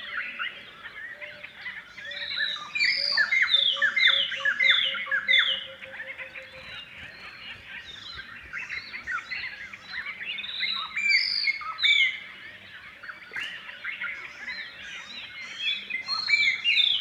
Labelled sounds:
White-browed Robin-Chat (Cossypha heuglini)
- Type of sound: song